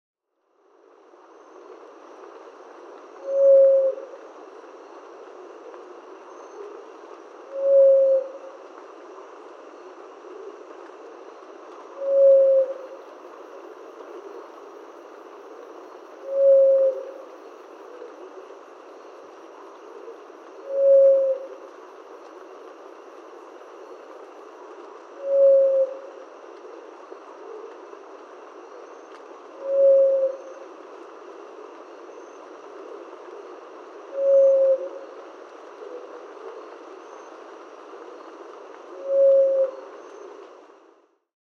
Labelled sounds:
Grey-fronted Dove (Leptotila rufaxilla)
- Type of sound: song
- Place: Brownsberg, Brokopondo, Suriname
- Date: 2014-03-17 06:00